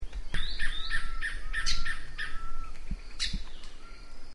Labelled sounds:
Bamboo Foliage-gleaner (Anabazenops dorsalis)
- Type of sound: song
- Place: Cristalino Jungle Lodge, MT, Brazil
- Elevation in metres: 260
- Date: 2011-09-22 06:20
- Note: Very short cut of chit calls. Along the Taboca trail in terra firme forest